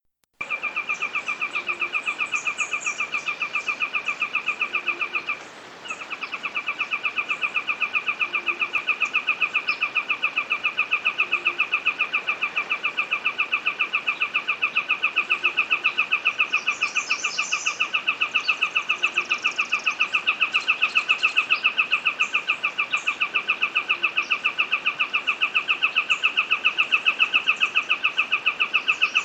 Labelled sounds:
Narino Tapaculo (Scytalopus vicinior)
- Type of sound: song
- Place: Mashpi Road, Pichincha, Ecuador
- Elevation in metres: 1300
- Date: 2012-02-26 8:00